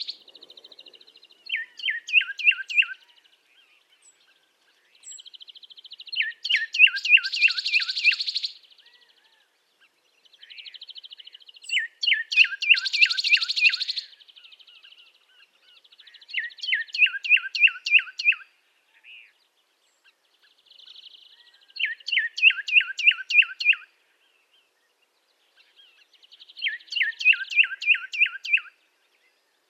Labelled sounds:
Pyrrhuloxia (Cardinalis sinuatus)
- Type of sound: song